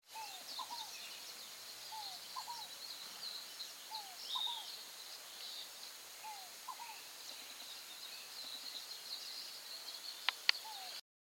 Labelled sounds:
Scaled Dove (Columbina squammata)
- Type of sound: song
- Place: Belo Oriente, Minas Gerais, Brazil
- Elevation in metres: 260
- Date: 2013-11-18 12:00